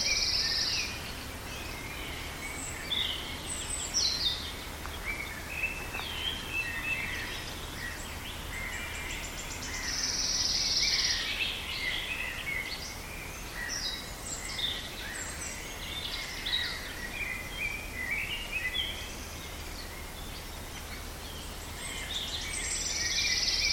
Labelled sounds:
Wood Warbler (Phylloscopus sibilatrix)
- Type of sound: song